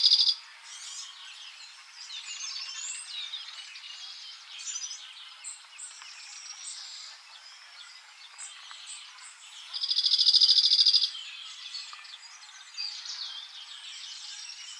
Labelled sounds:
Cirl Bunting (Emberiza cirlus)
- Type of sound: song